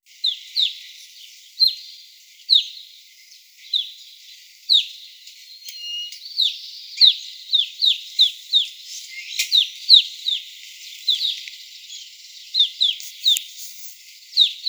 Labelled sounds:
Evening Grosbeak (Hesperiphona vespertina)
- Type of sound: call
- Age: adult
- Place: Myrtle Point, Coos County, Oregon, United States
- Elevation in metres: 30
- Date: 2021-04-29 10:18